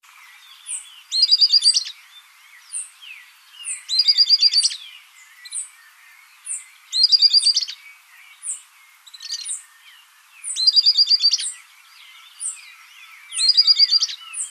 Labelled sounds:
Southern Beardless Tyrannulet (Camptostoma obsoletum)
- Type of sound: song
- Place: Caraça Sanctuary Private Reserve, Catas Altas, Minas Gerais, Brazil
- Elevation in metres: 1300
- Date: 2016-09-22 07:00
- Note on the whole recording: same ind. as XC337229